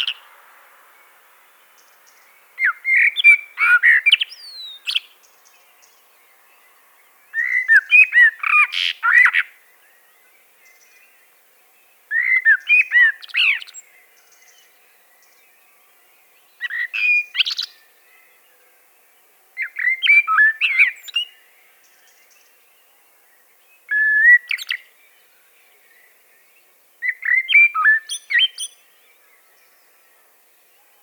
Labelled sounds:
Common Blackbird (Turdus merula)